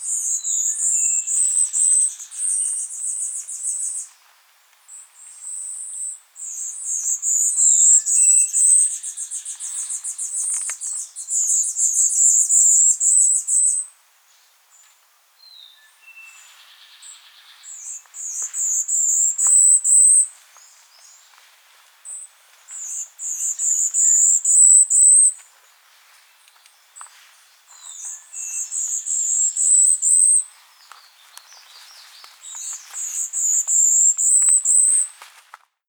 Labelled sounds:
Tanager Finch (Oreothraupis arremonops)
- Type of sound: song